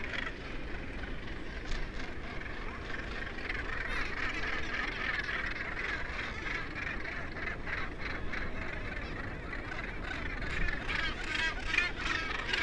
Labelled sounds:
Northern Gannet (Morus bassanus)